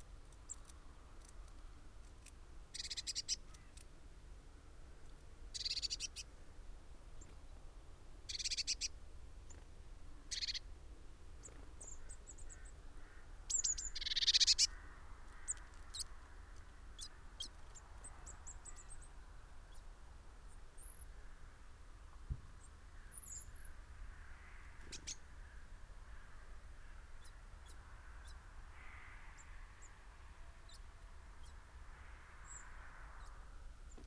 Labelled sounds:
Eurasian Blue Tit (Cyanistes caeruleus)
- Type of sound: call